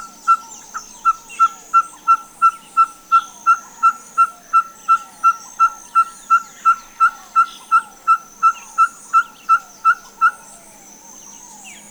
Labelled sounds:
Ferruginous Pygmy Owl (Glaucidium brasilianum)
- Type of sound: canto